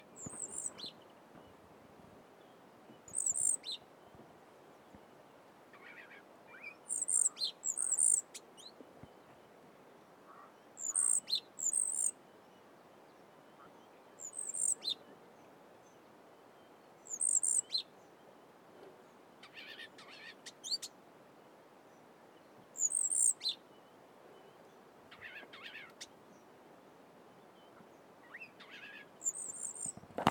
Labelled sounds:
Fiscal Flycatcher (Melaenornis silens)
- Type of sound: song
- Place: Makana Local Municipality (near Glen Ambrose), Western District, Eastern Cape, South Africa
- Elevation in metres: 400
- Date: 2021-07-04 10:00